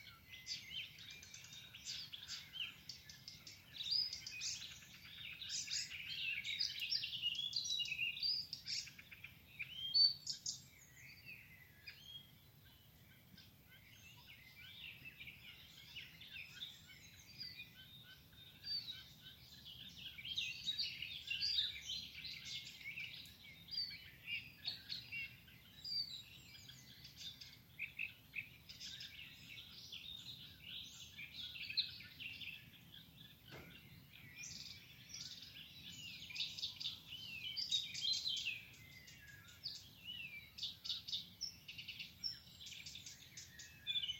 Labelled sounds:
Blyth's Reed Warbler (Acrocephalus dumetorum)
- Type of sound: song